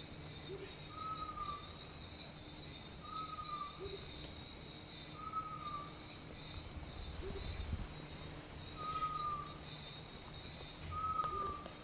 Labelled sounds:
Tawny-faced Quail (Rhynchortyx cinctus)
- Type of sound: song